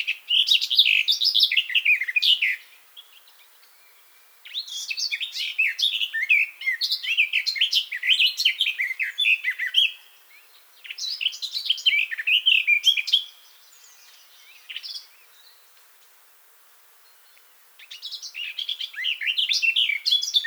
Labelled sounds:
Garden Warbler (Sylvia borin)
- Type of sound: song